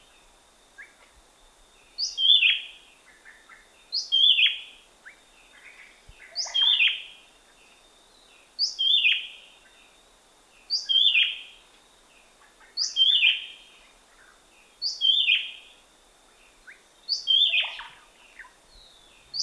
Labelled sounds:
Grey-breasted Wood Wren (Henicorhina leucophrys)
- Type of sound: song